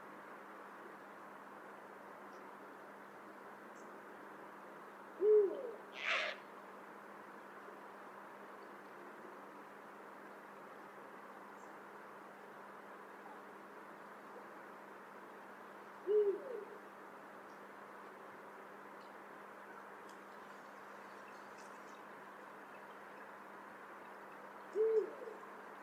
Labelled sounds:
Eurasian Eagle-Owl (Bubo bubo)